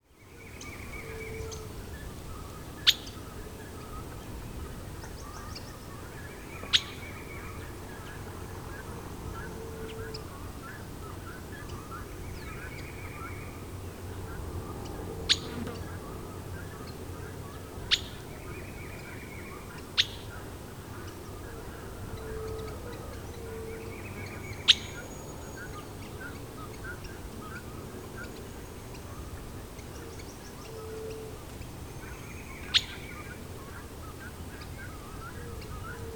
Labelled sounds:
Streaked Flycatcher (Myiodynastes maculatus)
- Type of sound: call
- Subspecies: solitarius
- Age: adult
- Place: Serra dos Cocais, Valinhos, São Paulo, Brazil
- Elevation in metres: 800
- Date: 2020-09-06 10:40